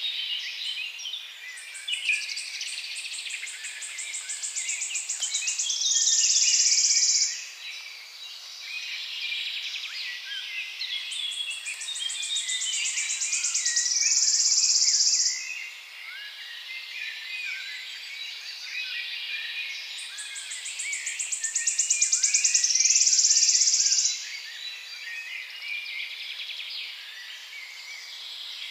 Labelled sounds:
Wood Warbler (Phylloscopus sibilatrix)
- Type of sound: song